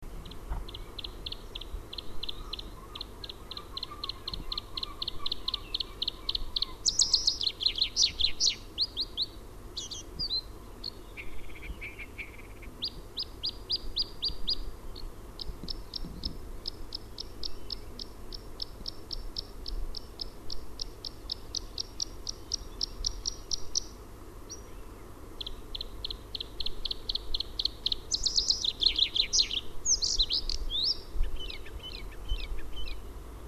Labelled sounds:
Bluethroat (Luscinia svecica)
- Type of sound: imitation, imitation
- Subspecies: svecica
- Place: Straumsbukta, Norway
- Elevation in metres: 50
- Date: 2008-05-10 18:00